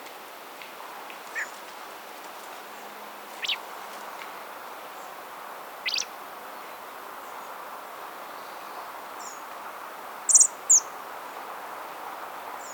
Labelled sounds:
Common Blackbird (Turdus merula)
- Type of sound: call